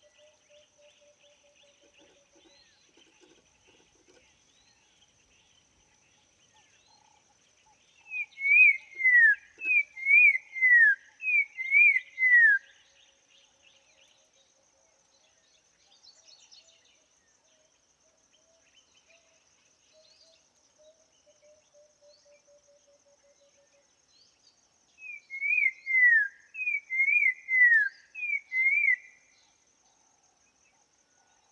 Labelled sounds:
Black-crowned Tchagra (Tchagra senegalus)
- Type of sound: song